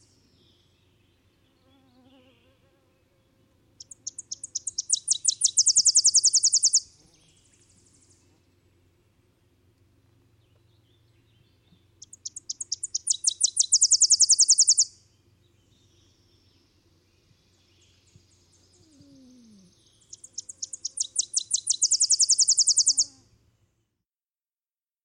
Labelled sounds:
Tennessee Warbler (Leiothlypis peregrina)
- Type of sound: song